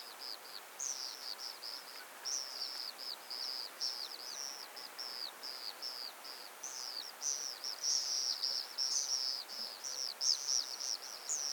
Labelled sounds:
Cape Verde Swift (Apus alexandri)
- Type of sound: flight call
- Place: Cidade Velha, Ribeira Grande de Santiago, Ribeira Grande de Santiago, Cape Verde
- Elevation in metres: 40
- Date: 2022-03-15 17:00